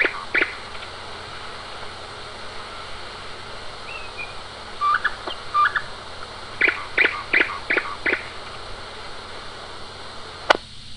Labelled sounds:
Thrush Nightingale (Luscinia luscinia)
- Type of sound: song